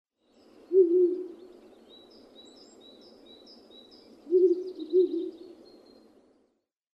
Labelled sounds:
Ural Owl (Strix uralensis)
- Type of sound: song
- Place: Fiby Urskog, Uppland, Sweden
- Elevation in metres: 50
- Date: 2011-04-10 09:15
- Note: Calling during broad daylight. Called spontaneously at 8am, then came in after imitation by a Swedish birdwatcher. Kept calling with 20min intervals for a few hours after that. Also calling spontaneously on a few following mornings